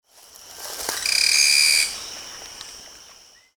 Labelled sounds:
Snethlage's Tody-Tyrant (Hemitriccus minor)
- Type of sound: canto
- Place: Reserva do Seu Luis, Brazil
- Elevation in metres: 155
- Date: 2019-09-21 07:35